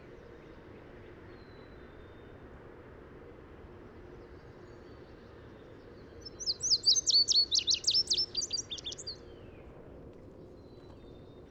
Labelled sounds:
Indigo Bunting (Passerina cyanea)
- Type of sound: song